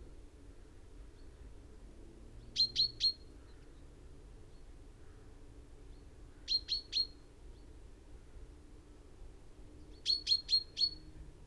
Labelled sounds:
Common Chaffinch (Fringilla coelebs)